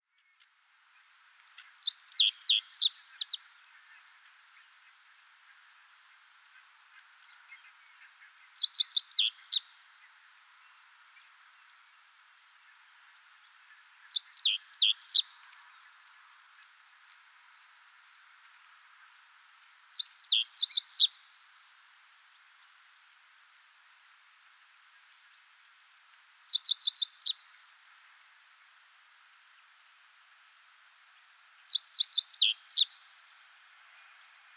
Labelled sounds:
Common Reed Bunting (Emberiza schoeniclus)
- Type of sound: song
- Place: Puotila, Helsinki, Uusimaa, Finland
- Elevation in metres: 0
- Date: 2021-04-11 10:00